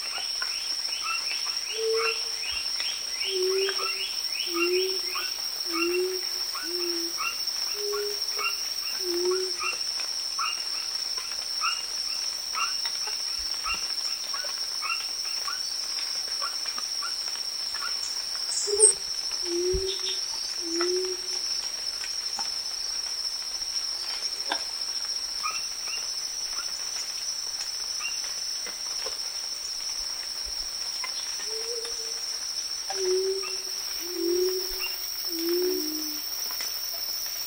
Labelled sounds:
Black-faced Coucal (Centropus melanops)
- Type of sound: call
- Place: PICOP, Bislig, Mindanao, Philippines
- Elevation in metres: 160
- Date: 2015-01-23 09:00